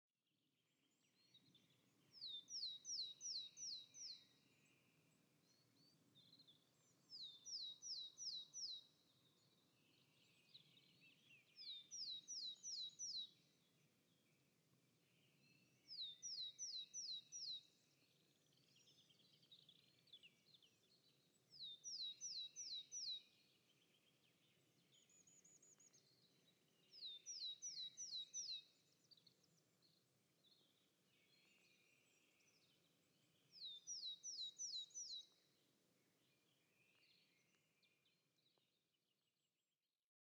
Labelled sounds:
Willow Tit (Poecile montanus)
- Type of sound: song
- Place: Lac Blanc 1200 (Col du Calvaire) (near Le Bonhomme), Haut-Rhin, Grand Est, France
- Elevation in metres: 1100
- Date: 2023-04-05 08:30